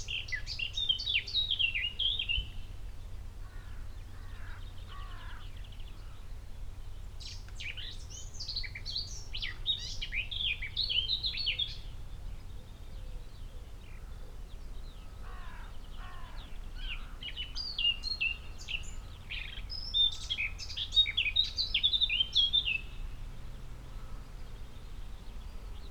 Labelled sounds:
Eurasian Blackcap (Sylvia atricapilla)
- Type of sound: song